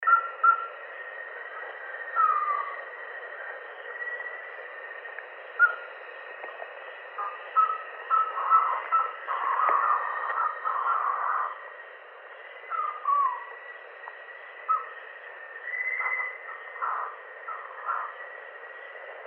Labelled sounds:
Cebu Hawk-Owl (Ninox rumseyi)
- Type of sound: call
- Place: Tabunan Forest, Cebu, Central Visayas, Philippines
- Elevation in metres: 500
- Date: 2016-05-14 21:00